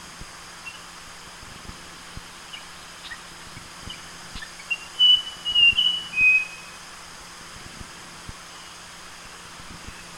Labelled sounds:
Northern Fantail (Rhipidura rufiventris)